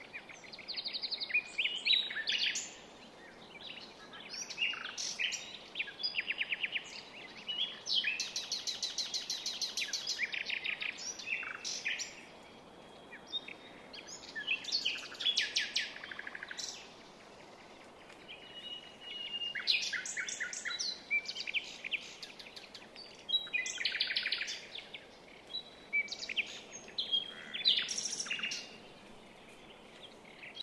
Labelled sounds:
Common Nightingale (Luscinia megarhynchos)
- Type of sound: song